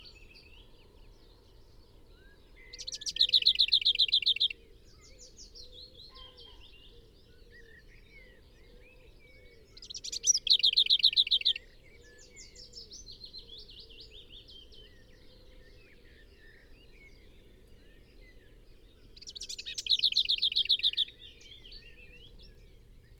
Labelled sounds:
Lesser Whitethroat (Curruca curruca)
- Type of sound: song
- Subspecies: curruca
- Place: Ryedale District, (near Helperthorpe), North Yorkshire, England, United Kingdom
- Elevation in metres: 80
- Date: 2019-05-15 05:14